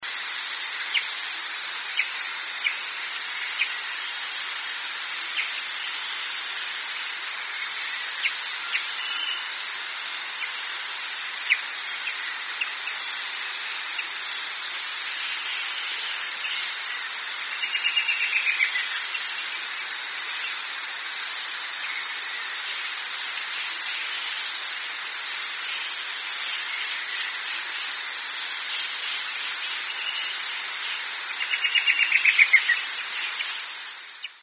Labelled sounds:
Todd's Antwren (Herpsilochmus stictocephalus)
- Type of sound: call, song
- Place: Serra do Navio, AP, Brazil
- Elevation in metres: 125
- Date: 2000-12-01 6:46
- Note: Edge of terra firme forest. Pair